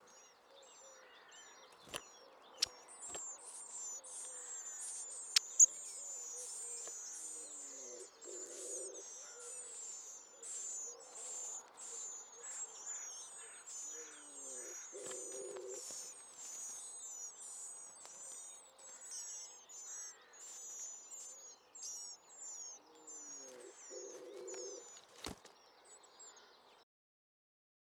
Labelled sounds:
Long-tailed Tit (Aegithalos caudatus)
- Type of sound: begging call, hatchling or nestling
- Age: nestling
- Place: Great Britain (near Hessay), York, England, United Kingdom
- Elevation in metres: 20
- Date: 2020-05-08 06:00
- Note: begging calls 7 days after hatching; approx 5 nestlings; adult feeding calls; mic 5 cm from nest. 250Hz HPF